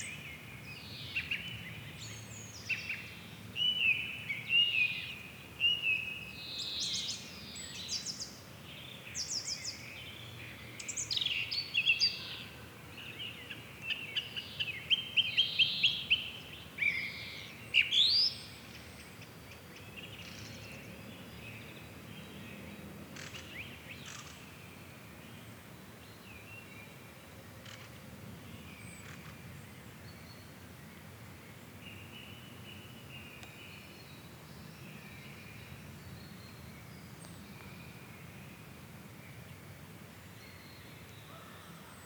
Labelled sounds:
Song Thrush (Turdus philomelos)
- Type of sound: song